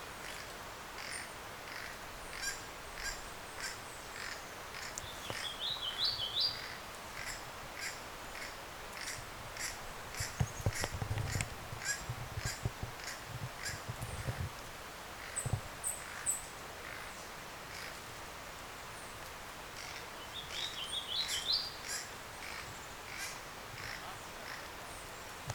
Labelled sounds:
White-throated Toucanet (Aulacorhynchus albivitta)
- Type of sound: call, song
- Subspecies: griseigularis
- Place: Reserva La Romera, Sabaneta, Antioquia, Colombia
- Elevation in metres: 1900
- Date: 2014-07-13 8:39
- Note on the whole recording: Two individuals up on a tree near a zone of dense foliage